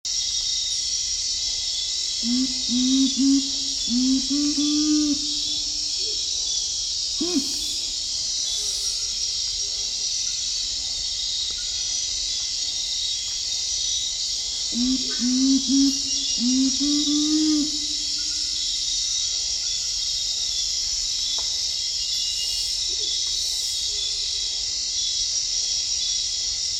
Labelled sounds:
Nocturnal Curassow (Nothocrax urumutum)
- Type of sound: song
- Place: Shiripuno Lodge & Shiripuno Research Center, Ecuador
- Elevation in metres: 220
- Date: 2012-07-11